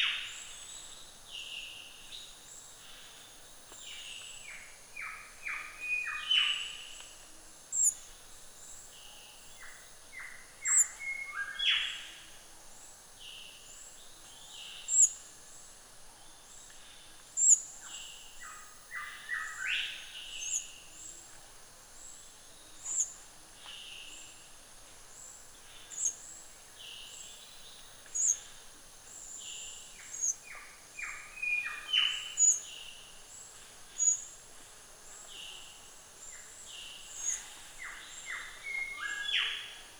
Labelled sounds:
Banggai Jungle Flycatcher (Cyornis pelingensis)
- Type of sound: call